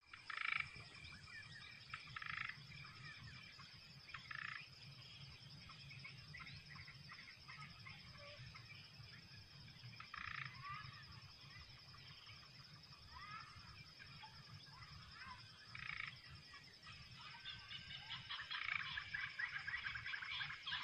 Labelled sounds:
Common Nightingale (Luscinia megarhynchos)
- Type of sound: call
- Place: Mandegee farm, oloitoktok, Kenya
- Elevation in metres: 1500
- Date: 2020-11-14 18:37